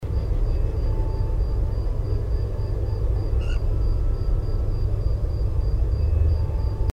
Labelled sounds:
Western Swamphen (Porphyrio porphyrio)
- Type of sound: nocturnal flight call
- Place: Devesa de L'Albufera, Valencia, Spain
- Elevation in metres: 0
- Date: 2021-09-04 23:30
- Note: NFC project